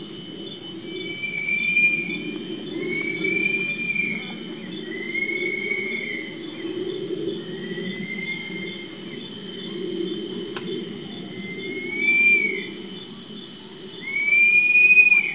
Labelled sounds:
Crested Partridge (Rollulus rouloul)
- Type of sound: song
- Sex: male
- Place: Johor, Panti Forest Reserve, Malaysia
- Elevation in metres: 30
- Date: 2019-10-09 09:30